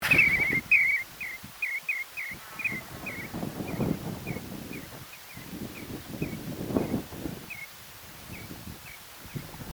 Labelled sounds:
Tawny-throated Dotterel (Oreopholus ruficollis)
- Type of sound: call
- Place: Meseta Lago Buenos Aires, Santa Cruz, Argentina
- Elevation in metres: 1400
- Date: 2018-02-22 17:30